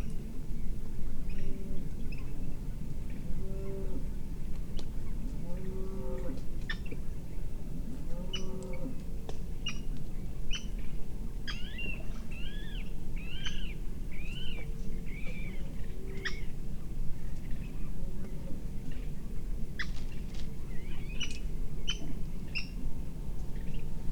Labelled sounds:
Water Rail (Rallus aquaticus)
- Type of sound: song